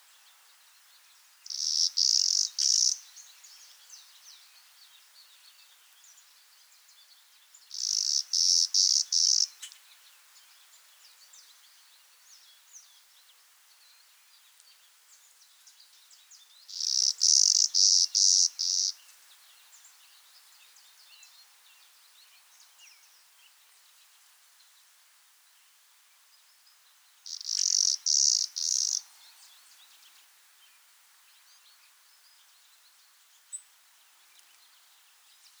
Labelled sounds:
Clay-colored Sparrow (Spizella pallida)
- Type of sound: flight call, song
- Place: Lafayette, Boulder County, Colorado, United States
- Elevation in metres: 1600
- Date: 2015-05-22 13:04
- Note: Four bouts of song (1.5 sec., 7.5 sec., 16.5 sec., 27.0 sec.), then a flight call (33.5 sec.)